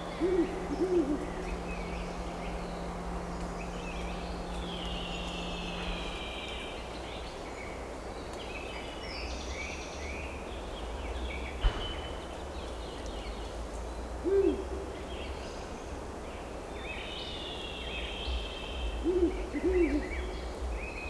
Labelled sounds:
Ural Owl (Strix uralensis)